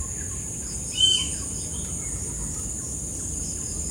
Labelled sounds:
Banded Woodpecker (Chrysophlegma miniaceum)
- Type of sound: call
- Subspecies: malaccense
- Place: Sibu Lake Garden, Bahagian Sibu, Sarawak, Malaysia
- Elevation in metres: 20
- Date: 2018-12-12 07:07
- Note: The bird called between minutes, the previous time it called was around five minutes ago(unable to record it), this call was captured while I was recording the red-legged crake in XC445751